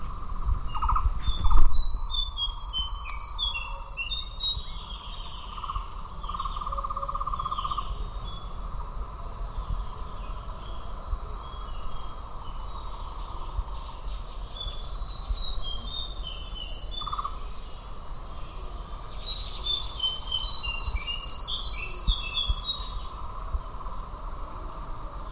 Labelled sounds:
Lesser Shortwing (Brachypteryx leucophris)
- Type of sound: song
- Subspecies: leucophris
- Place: Bedugul, Tabanan, Bali, Indonesia
- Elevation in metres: 1000
- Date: 2014-08-09 08:58